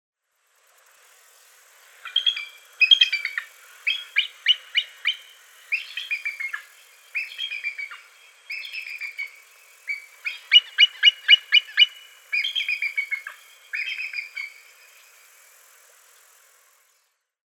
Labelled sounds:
Bald Eagle (Haliaeetus leucocephalus)
- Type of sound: call
- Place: Orlando Wetlands, Christmas, Orange County, Florida, United States
- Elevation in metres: 0
- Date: 2013-10-08 10:22
- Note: adult called shortly after landing in palm tree over marsh